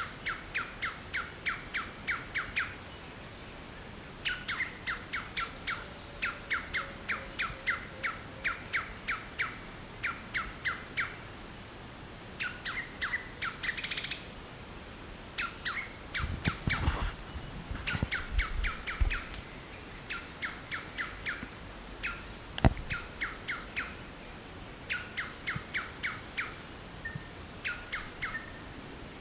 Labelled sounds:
Yellow-eyed Bristlebill (Bleda ugandae)
- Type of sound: call